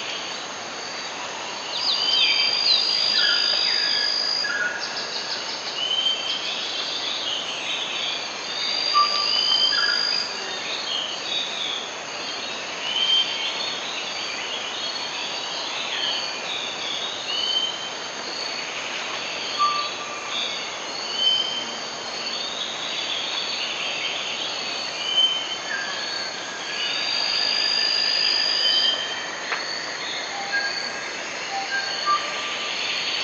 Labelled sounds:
Malayan Black Magpie (Platysmurus leucopterus)
- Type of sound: song